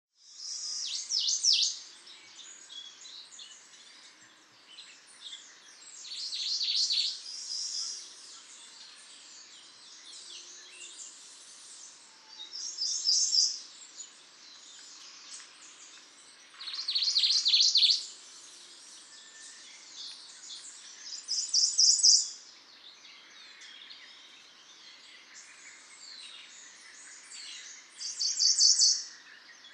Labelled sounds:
Ijima's Leaf Warbler (Phylloscopus ijimae)
- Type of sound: song
- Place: Tairo-Ike, Miyakejima, Japan
- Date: 2015-05-21 10:00